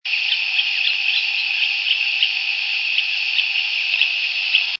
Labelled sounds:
Suiriri Flycatcher (Suiriri suiriri)
- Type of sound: call
- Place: Fazenda Nova, Brejo da Madre de Deus, Pernambuco, Brazil
- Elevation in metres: 627
- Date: 2003-05-17 06:10